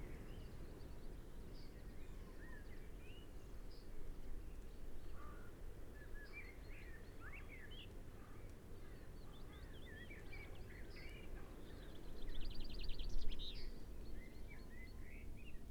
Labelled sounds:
Willow Warbler (Phylloscopus trochilus)
- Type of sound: song